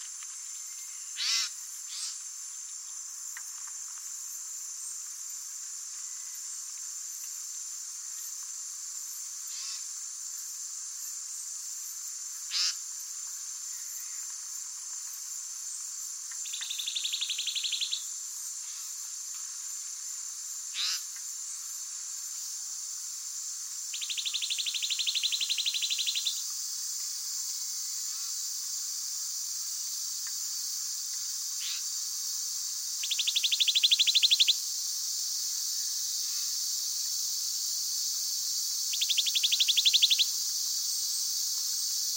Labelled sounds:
Moluccan Monarch (Symposiachrus bimaculatus)
- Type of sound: call, song
- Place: Foli, Halmahera, Indonesia
- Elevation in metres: 120
- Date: 2017-07-08 08:00